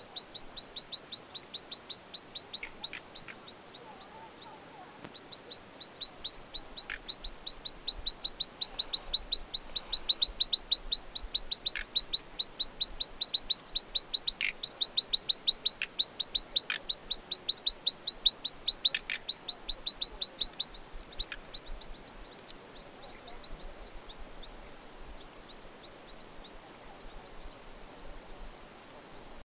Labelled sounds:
Collared Bush Robin (Tarsiger johnstoniae)
- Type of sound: alarm call